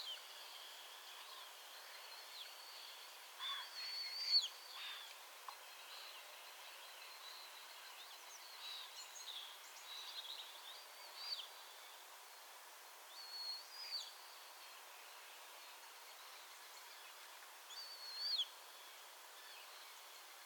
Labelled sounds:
Caspian Tern (Hydroprogne caspia)